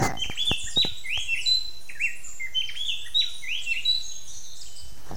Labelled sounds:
Grey-breasted Wood Wren (Henicorhina leucophrys)
- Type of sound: song
- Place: Costa Rica, San Gerardo de Dota
- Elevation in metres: 2200
- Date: 2012-04-20